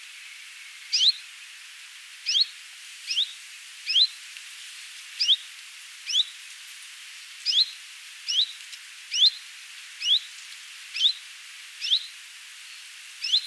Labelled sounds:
Common Chiffchaff (Phylloscopus collybita)
- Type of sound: call